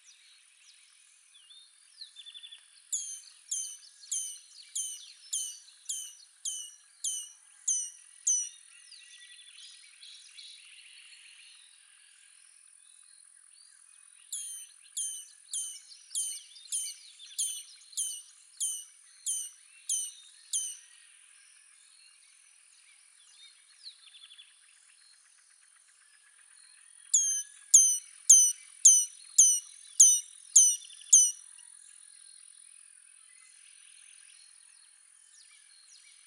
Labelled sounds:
Violet-crowned Hummingbird (Leucolia violiceps)
- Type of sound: song